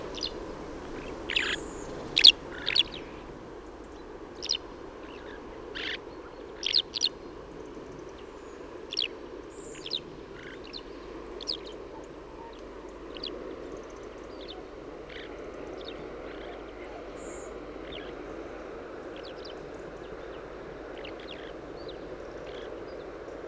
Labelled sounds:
Eurasian Skylark (Alauda arvensis)
- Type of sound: flight call
- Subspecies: arvensis
- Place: Greifswalder Oie, Mecklenburg-Vorpommern, Germany
- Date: 2008-10-25